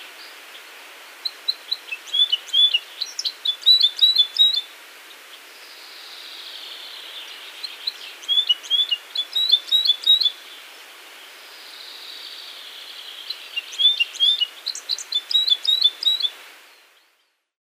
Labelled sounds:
Red Crossbill (Loxia curvirostra)
- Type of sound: song